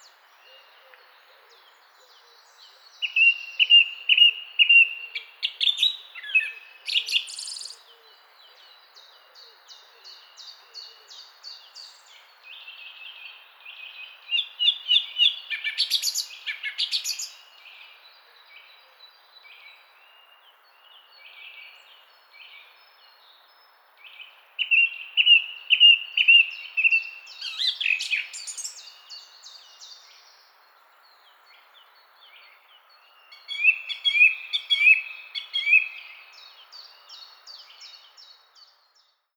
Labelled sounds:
Song Thrush (Turdus philomelos)
- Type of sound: song